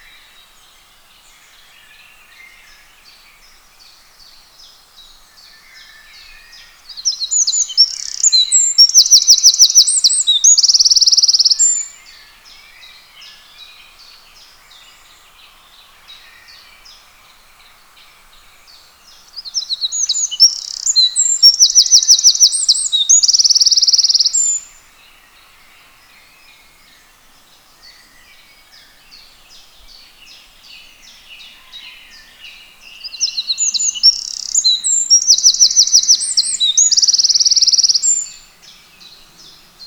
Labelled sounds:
Eurasian Wren (Troglodytes troglodytes)
- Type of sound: song